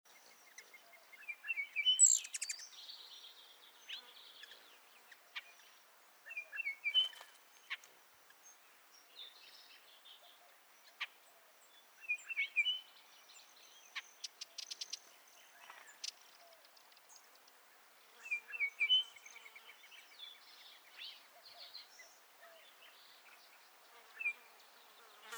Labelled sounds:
Scott's Oriole (Icterus parisorum)
- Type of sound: call, song
- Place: Portal, Arizona, United States
- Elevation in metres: 1400
- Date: 2013-04-24 17:11
- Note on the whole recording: adult male short songs followed by one regular song